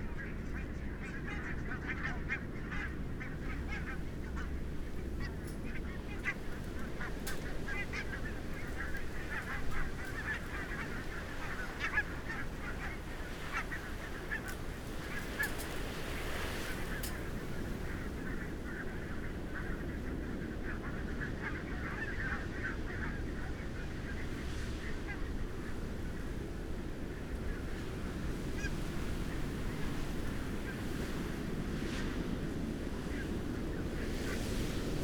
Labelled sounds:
Barnacle Goose (Branta leucopsis)